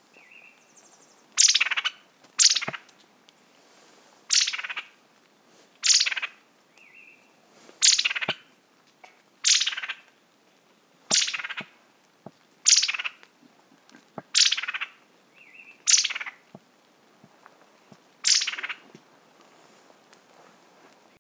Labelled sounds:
White-whiskered Laughingthrush (Trochalopteron morrisonianum)